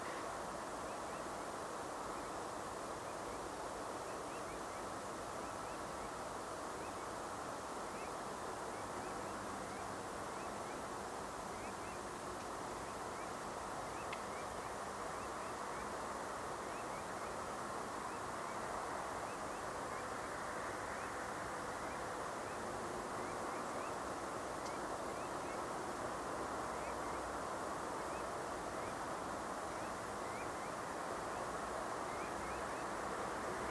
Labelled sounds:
Red Knot (Calidris canutus)
- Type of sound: flight call, nocturnal flight call
- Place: Chesterton, Cambridge, United Kingdom
- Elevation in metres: 10
- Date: 2019-10-28 04:09